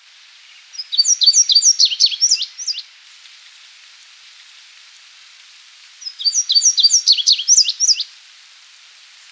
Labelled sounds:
Indigo Bunting (Passerina cyanea)
- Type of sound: song
- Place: Gene Howe WMA, Canadian, Hemphill, Texas, United States
- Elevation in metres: 700
- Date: 2011-05-26 16:05
- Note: Same bird as XC123895, but slightly different song than I recorded a few minutes later